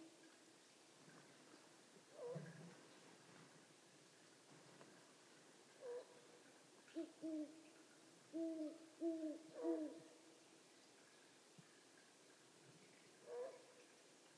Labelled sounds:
Great Horned Owl (Bubo virginianus)